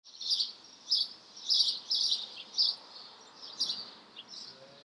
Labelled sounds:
Italian Sparrow (Passer italiae)
- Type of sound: song
- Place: Losone, Locarno, Ticino, Switzerland
- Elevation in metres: 220
- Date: 2017-06-16 10:30